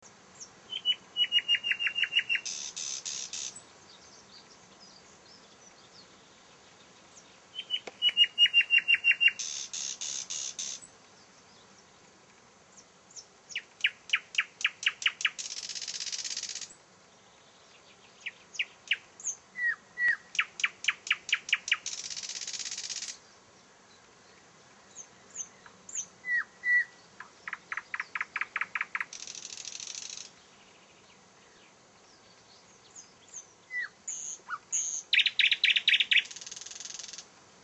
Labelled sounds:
Thrush Nightingale (Luscinia luscinia)
- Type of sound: song
- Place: Sneum Digesø, Nationalpark Vadehavet, Esbjerg Municipality, Region Syddanmark, Denmark
- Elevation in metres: 0
- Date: 2008-05-17